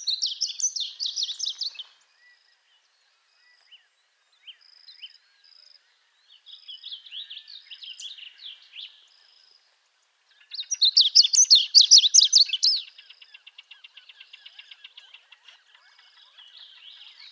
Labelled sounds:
Varied Bunting (Passerina versicolor)
- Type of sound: song